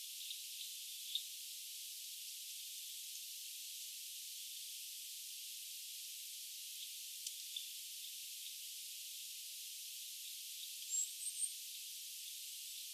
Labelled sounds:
Goldcrest (Regulus regulus)
- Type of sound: call